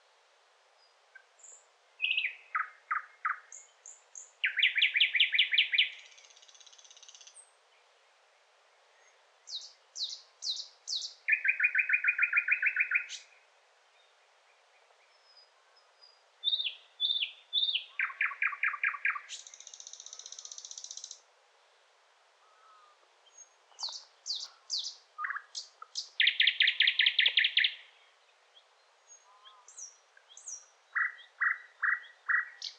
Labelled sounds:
Thrush Nightingale (Luscinia luscinia)
- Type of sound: song